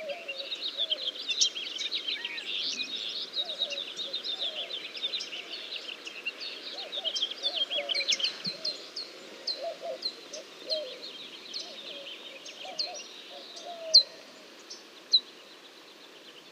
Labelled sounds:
White-winged Dove (Zenaida asiatica)
- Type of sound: song